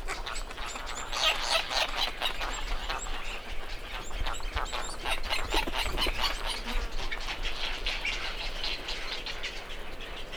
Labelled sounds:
Western Cattle Egret (Bubulcus ibis)